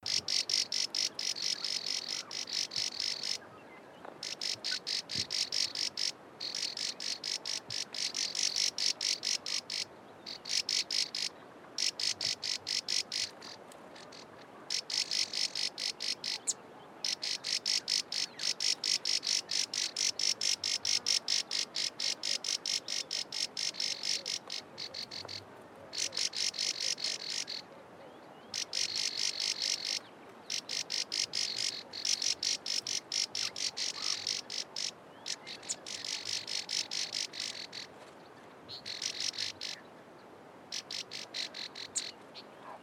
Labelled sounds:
Black-chested Prinia (Prinia flavicans)
- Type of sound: aberrant, alarm call
- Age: adult
- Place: Emthanjeni Local Municipality, Bo-Karoo, Northern Cape, South Africa
- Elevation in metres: 1300
- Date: 2020-10-16 11:00
- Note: Bird seen scolding something at the base of reeds that it was sitting on near the side of a deep pool of water